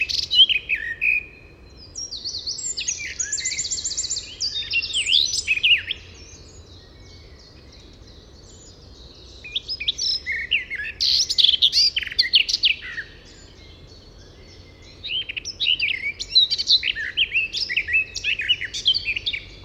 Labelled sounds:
Garden Warbler (Sylvia borin)
- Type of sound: song
- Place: Le Havre, Seine-Maritime, Normandie, France
- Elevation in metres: 90
- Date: 2021-05-03 12:30
- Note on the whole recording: Dodotronic parabolic stereo mic (2XAOM5024) + Tascam DR05X